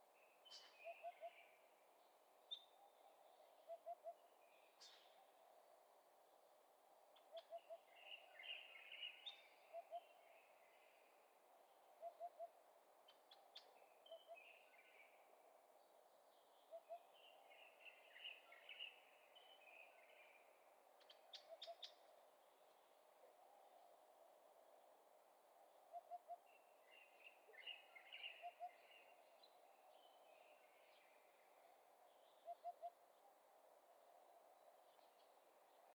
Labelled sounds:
Eurasian Hoopoe (Upupa epops)
- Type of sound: song